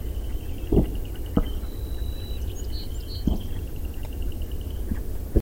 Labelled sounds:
Song Sparrow (Melospiza melodia)
- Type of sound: song
- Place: Wood Buffalo (near Fort McMurray), Division No. 16, Alberta, Canada
- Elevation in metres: 260
- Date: 2015-05-04 22:00
- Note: Bird not seen, at dusk. Is that a white-crowned sparrow ? thanks a lot